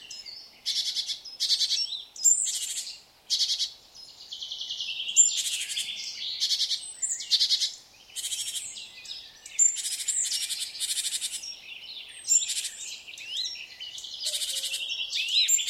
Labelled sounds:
Great Tit (Parus major)
- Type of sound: alarm call